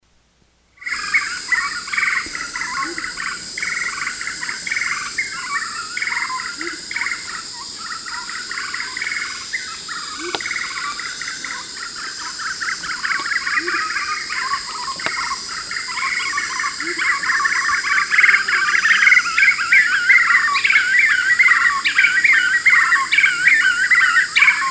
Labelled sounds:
White-fronted Nunbird (Monasa morphoeus)
- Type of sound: song
- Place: Reserva Extrativista Alto Juruá. Foz do Breu, Brazil
- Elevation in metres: 240
- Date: 1999-09-12 09:09